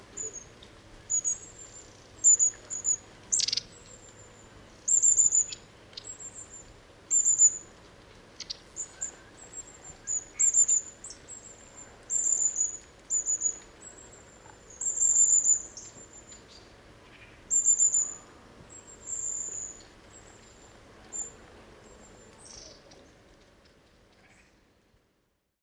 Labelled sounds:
Long-tailed Tit (Aegithalos caudatus)
- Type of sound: call, flight call
- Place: Chassey, Côte-d'Or, Bourgogne-Franche-Comté, France
- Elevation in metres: 340
- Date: 2018-11-16 15:30